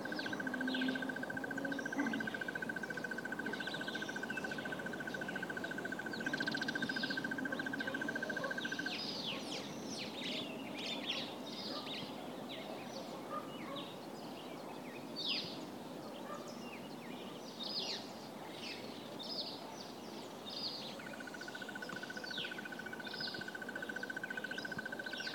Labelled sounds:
Crested Barbet (Trachyphonus vaillantii)
- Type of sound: call